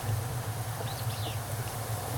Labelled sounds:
Willow Flycatcher (Empidonax traillii)
- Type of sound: song
- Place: Oasis, Mono County, California, United States
- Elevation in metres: 1600
- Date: 2021-06-10 06:00
- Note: Suspect this is brewsterii subspecies because of the shorter ending of the song, see XC488758 for brewsteri versus XC124977 for extimus. Maybe a bird moving through?